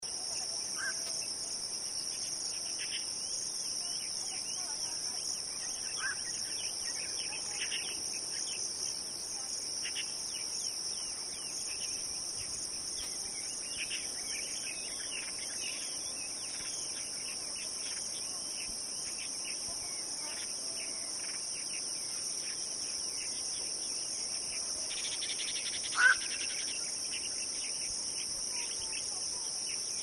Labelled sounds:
Black-crowned Night Heron (Nycticorax nycticorax)
- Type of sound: flight call
- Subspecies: nycticorax
- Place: Hengchun Township, Pingtung County, Taiwan Province, Taiwan
- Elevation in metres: 120
- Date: 2014-09-10 05:59
- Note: Heard at 0:00, 0:06, and the loudest at 0:26